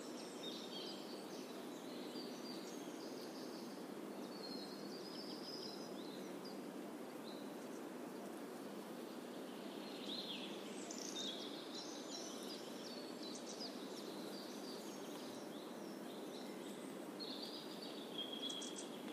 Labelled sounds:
Common Chaffinch (Fringilla coelebs)
- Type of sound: song